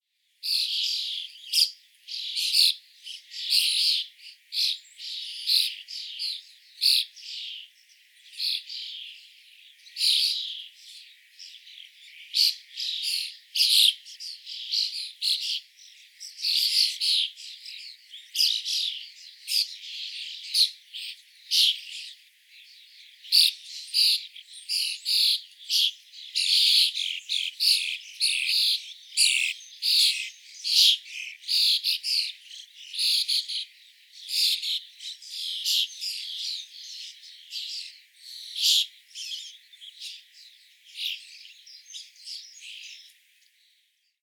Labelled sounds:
Common Starling (Sturnus vulgaris)
- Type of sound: call
- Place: Heide-Sued, Dithmarschen, Schleswig-Holstein, Germany
- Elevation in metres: 0
- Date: 2012-06-11
- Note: a flock of subadults resting on a tree groups and searching food at a pasture